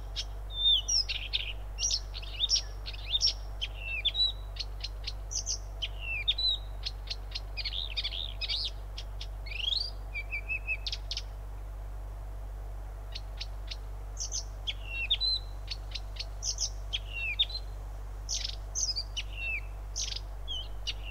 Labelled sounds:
Blyth's Reed Warbler (Acrocephalus dumetorum)